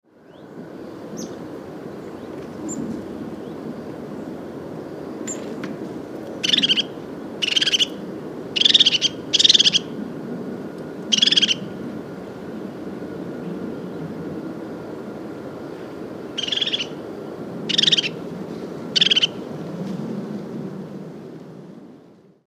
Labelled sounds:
European Crested Tit (Lophophanes cristatus)
- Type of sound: call
- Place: Viernheimer Heide, Germany
- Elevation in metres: 98
- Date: 2010-08-13 15:15
- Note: calls of an adult bird